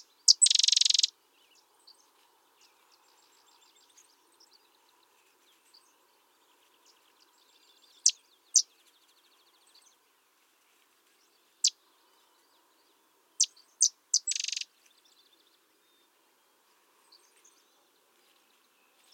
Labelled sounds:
Sedge Wren (Cistothorus stellaris)